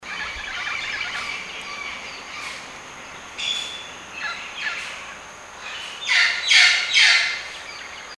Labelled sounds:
Northern Mealy Amazon (Amazona guatemalae)
- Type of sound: call
- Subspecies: guatemalae
- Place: Tikal National Park, Peten, Guatemala
- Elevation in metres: 240
- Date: 2013-03-11 08:00
- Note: Several pairs of birds flying around the palms outside the lodge